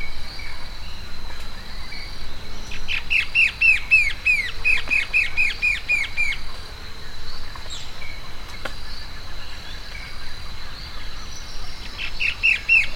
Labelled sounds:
Silvery-flanked Antwren (Myrmotherula luctuosa)
- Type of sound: song